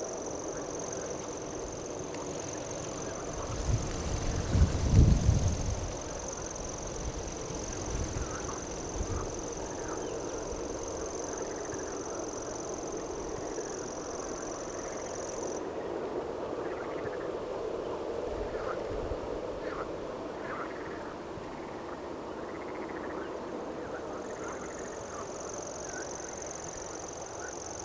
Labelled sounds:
Common Grasshopper Warbler (Locustella naevia)
- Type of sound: song